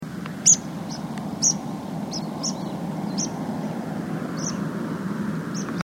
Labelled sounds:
Water Pipit (Anthus spinoletta)
- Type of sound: call
- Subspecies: coutellii
- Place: Hevel Eilot, Southern District, Israel
- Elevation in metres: 400
- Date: 2013-11-19 10:30